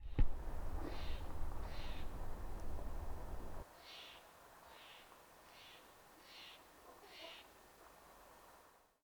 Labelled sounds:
Steller's Jay (Cyanocitta stelleri)
- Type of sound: call
- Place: Mount Charleston, Clark, Nevada, United States
- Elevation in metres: 2300
- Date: 2013-11-17 12:30